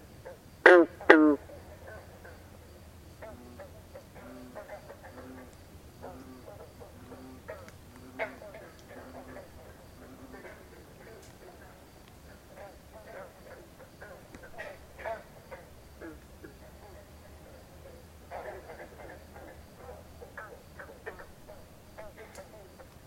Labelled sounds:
Bronze Frog (Aquarana clamitans)
- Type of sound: advertisement call